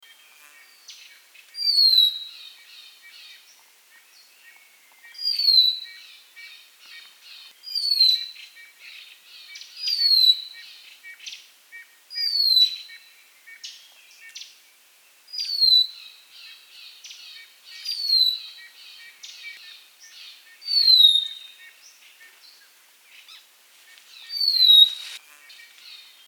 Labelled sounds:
Spot-throat (Modulatrix stictigula)
- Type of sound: call
- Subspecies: pressa
- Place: Uswun Unga Scarp Fores Nat Forest Reserve, above Uluti, Udzungwa Mts., Tanzania
- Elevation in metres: 1600
- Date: 2017-10-04 17:27